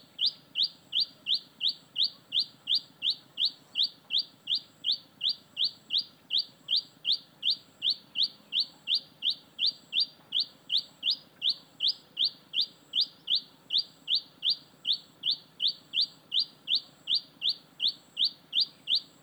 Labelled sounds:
Common Tailorbird (Orthotomus sutorius)
- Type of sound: song